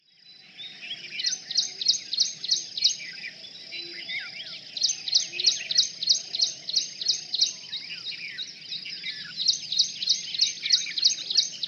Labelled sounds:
Ashy Prinia (Prinia socialis)
- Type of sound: song
- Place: Yala National Park, Sri Lanka
- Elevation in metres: 20
- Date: 2014-05-29 08:30